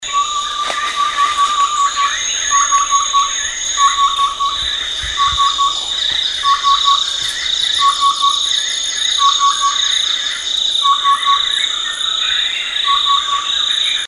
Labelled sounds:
White-spotted Flufftail (Sarothrura pulchra)
- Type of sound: song
- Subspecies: zenkeri
- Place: Korup National Park, Cameroon
- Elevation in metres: 100
- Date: 2012-03-30
- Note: two birds singing from the creek bed near the trail